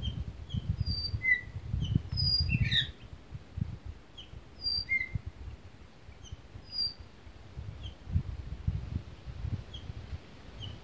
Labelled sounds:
Micronesian Starling (Aplonis opaca)
- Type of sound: call